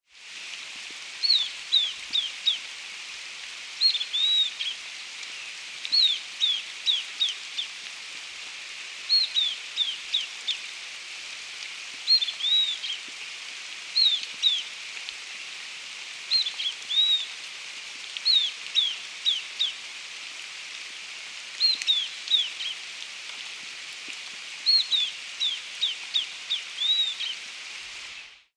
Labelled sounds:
Southern Beardless Tyrannulet (Camptostoma obsoletum)
- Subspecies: maranonicum